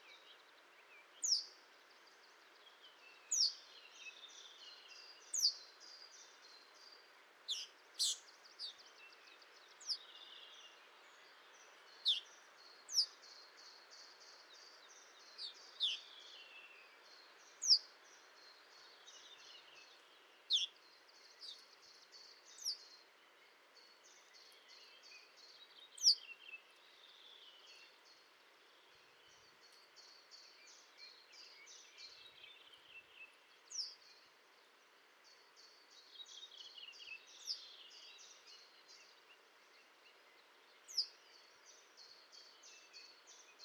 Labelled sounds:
Common Reed Bunting (Emberiza schoeniclus)
- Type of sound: call